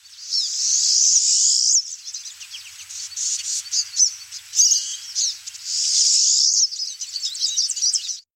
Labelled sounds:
Pine Siskin (Spinus pinus)
- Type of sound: call
- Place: Halifax (near Jeddore Oyster Ponds), Halifax Regional Municipality, Nova Scotia, Canada
- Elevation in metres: 10
- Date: 2006-05-07 12:30